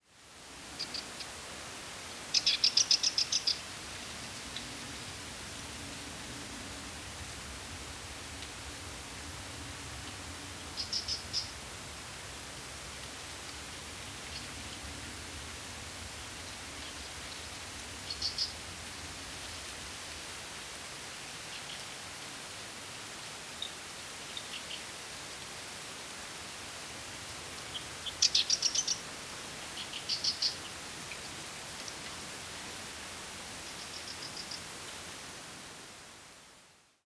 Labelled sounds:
Sardinian Warbler (Curruca melanocephala)
- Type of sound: call
- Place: Tanoeiro, Castro Marim, Faro, Portugal
- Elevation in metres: 80
- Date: 2020-09-09 18:22
- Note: Recorder: Zoom H1n Windscreen: Zoom WSU-1 Editing: Audacity (High-pass filter 2000Hz/6dB, sound normalized to -3dB)